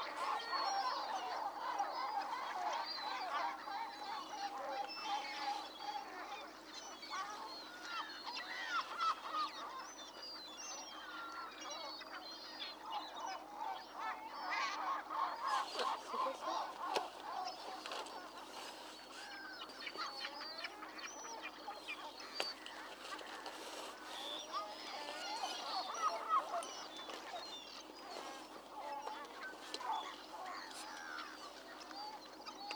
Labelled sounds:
Glaucous Gull (Larus hyperboreus)